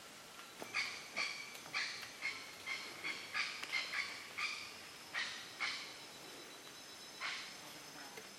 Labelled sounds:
Red-necked Aracari (Pteroglossus bitorquatus)
- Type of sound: call
- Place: Feliz Natal, Fazenda Bahia, Mato Grosso, Brazil
- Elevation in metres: 360
- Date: 2023-02-23 8:57